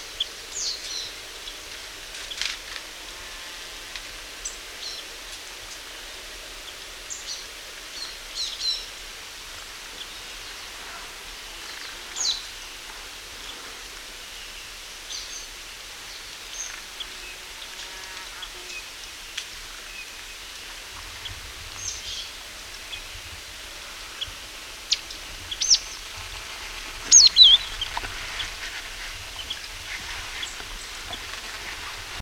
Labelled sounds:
Red-headed Bullfinch (Pyrrhula erythrocephala)
- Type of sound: call